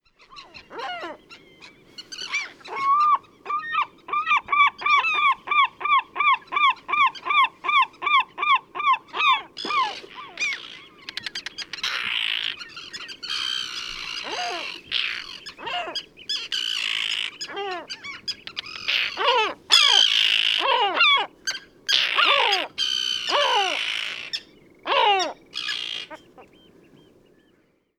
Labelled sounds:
Great Black-backed Gull (Larus marinus)
- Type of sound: call, song
- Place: Skjelsviksjøen, Bindal Municipality, Nordland, Norway
- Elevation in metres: 0
- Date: 2021-06-03 19:05
- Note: A pair in breeding territory